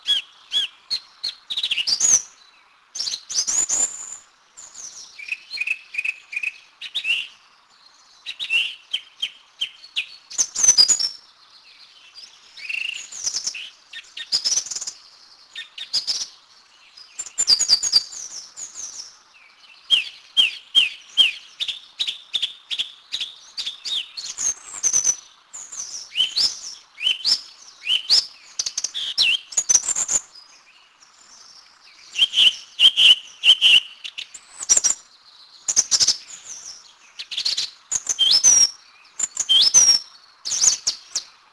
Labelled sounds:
Song Thrush (Turdus philomelos)
- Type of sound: song